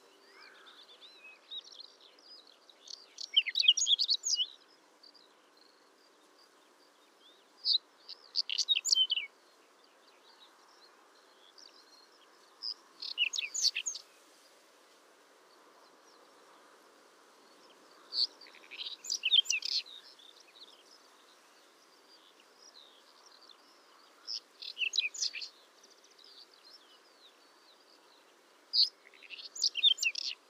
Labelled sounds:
Whinchat (Saxicola rubetra)
- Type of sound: song